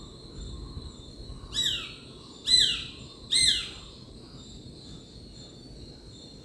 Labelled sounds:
Shikra (Accipiter badius)
- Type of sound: call
- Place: IISc Bangalore, India
- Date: 2023-08-26 16:30